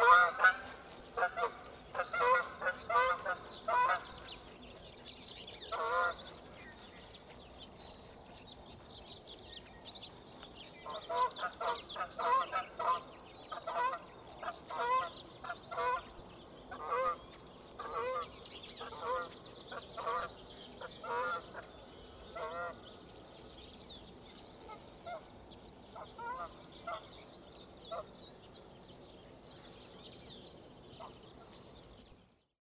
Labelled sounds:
Canada Goose (Branta canadensis)
- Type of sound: flight call